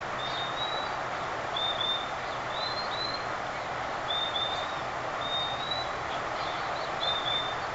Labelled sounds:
Trinidad Euphonia (Euphonia trinitatis)
- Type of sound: song
- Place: Bachaquero, Venezuela
- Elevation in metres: 10
- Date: 2011-03-15